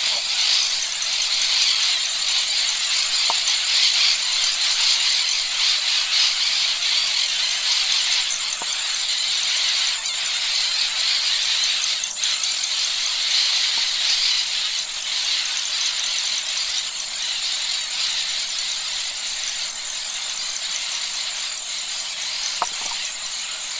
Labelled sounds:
Peach-fronted Parakeet (Eupsittula aurea)
- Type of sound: flight call